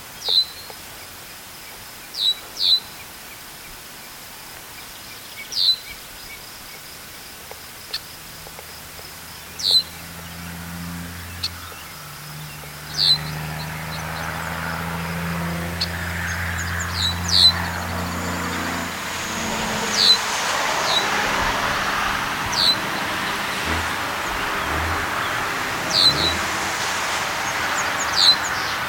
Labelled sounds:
Red-winged Blackbird (Agelaius phoeniceus)
- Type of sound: song
- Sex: male
- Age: adult
- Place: New Jersey (near Franklin Township), Somerset County, New Jersey, United States
- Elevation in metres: 30
- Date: 2020-06-12 08:00
- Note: Grassland